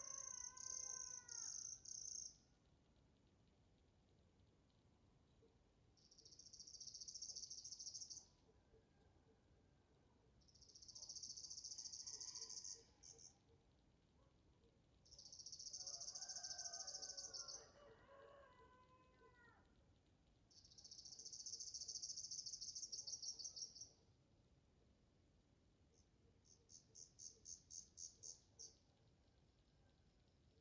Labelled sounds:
Cyprus Wheatear (Oenanthe cypriaca)
- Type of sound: song